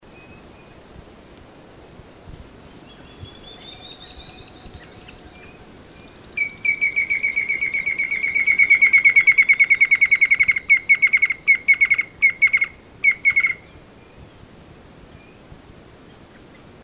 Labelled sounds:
Equatorial Antpitta (Grallaria saturata)
- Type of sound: song
- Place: Carchi: Cerro Mongus, Ecuador
- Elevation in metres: 3300
- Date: 1992-03-14